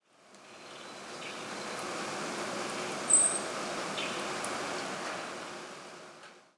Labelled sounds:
Pale Thrush (Turdus pallidus)
- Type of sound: call, flight call
- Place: Tianlin Community, Shanghai, China
- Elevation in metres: 10
- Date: 2022-12-04 06:37